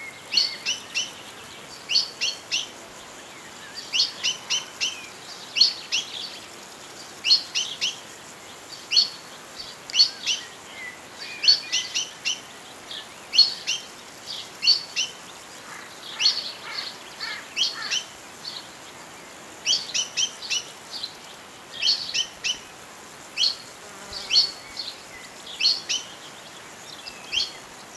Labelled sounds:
Common Chaffinch (Fringilla coelebs)
- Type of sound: alarm call